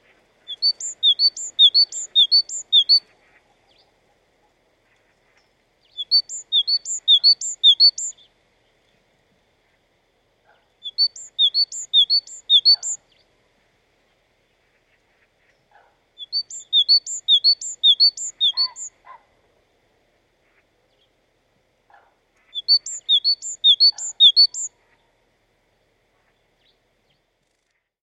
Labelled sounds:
Great Tit (Parus major)
- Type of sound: song